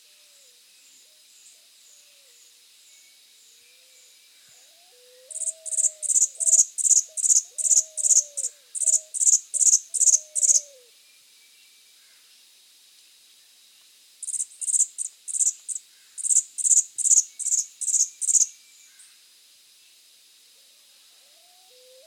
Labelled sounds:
Glittering-throated Emerald (Chionomesa fimbriata)
- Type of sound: dawn song